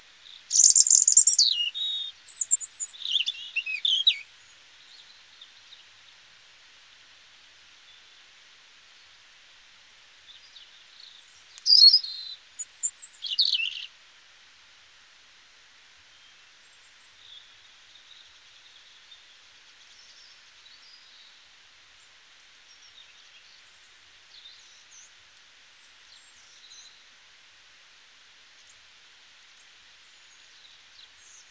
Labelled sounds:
European Robin (Erithacus rubecula)
- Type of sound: song
- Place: Gmina Szczawnica (near Szczawnica), nowotarski, małopolskie, Poland
- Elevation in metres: 550
- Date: 2018-06-02 22:00
- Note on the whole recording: very close (Automated SM2 recording)